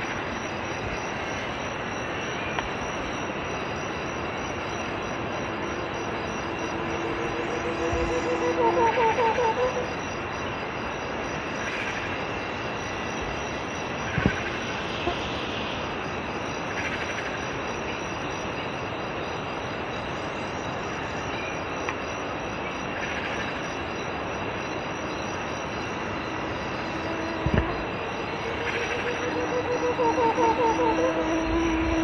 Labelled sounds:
Scaled Antpitta (Grallaria guatimalensis)
- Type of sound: song